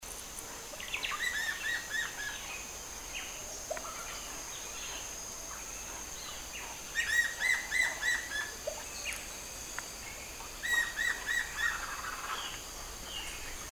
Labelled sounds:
Cream-colored Woodpecker (Celeus flavus)
- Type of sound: call
- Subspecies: flavus
- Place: Finca San Jorge, Morelia/Caquetá, Colombia
- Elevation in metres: 240
- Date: 2021-03-06 11:30